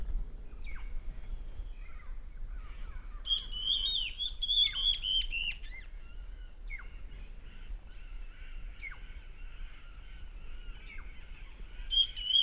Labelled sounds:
Stripe-backed Antbird (Myrmorchilus strigilatus)
- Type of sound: call, duet, song
- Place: Estancia Perforacion, Santa Cruz dept., Bolivia
- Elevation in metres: 480
- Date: 2021-07-02 06:45